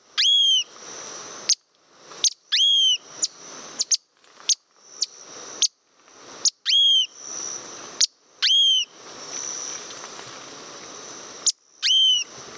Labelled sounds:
Black-throated Antbird (Myrmophylax atrothorax)
- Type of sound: call
- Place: Roura, Roche Tablon, French Guiana
- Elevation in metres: 60
- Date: 2022-11-01 10:30